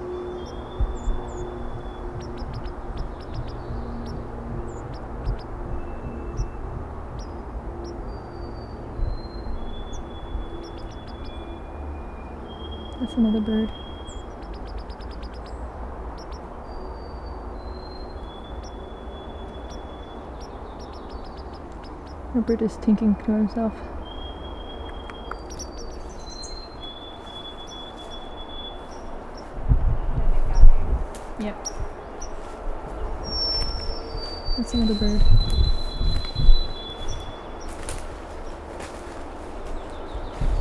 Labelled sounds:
White-throated Sparrow (Zonotrichia albicollis)
- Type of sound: song